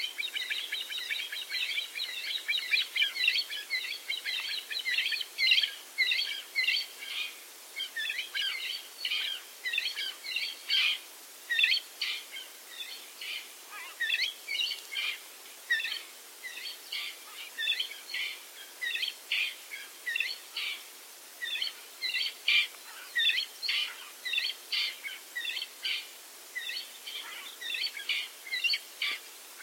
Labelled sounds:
Szechenyi's Monal-Partridge (Tetraophasis szechenyii)
- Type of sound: song